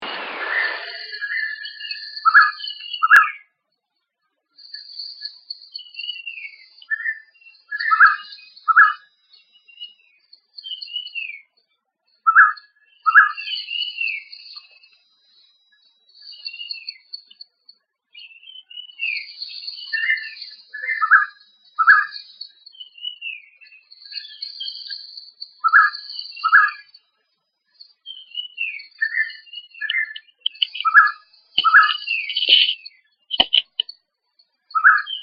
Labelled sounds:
Blue-winged Pitta (Pitta moluccensis)
- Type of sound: call
- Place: Khao Pra Bang Khram, Thailand
- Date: 2012-07-16